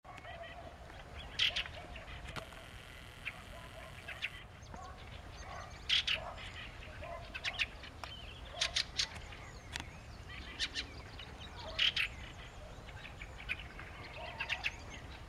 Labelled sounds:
Fieldfare (Turdus pilaris)
- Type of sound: song
- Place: Toky, Pidvolochys'kyi district, Ternopil's'ka oblast, Ukraine
- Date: 2014-03-26